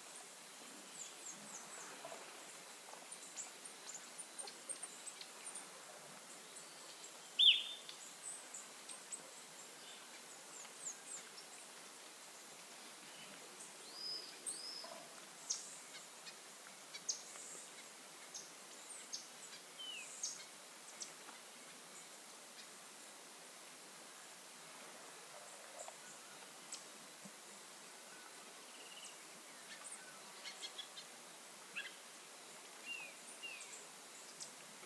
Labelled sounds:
Pale-edged Flycatcher (Myiarchus cephalotes)
- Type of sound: call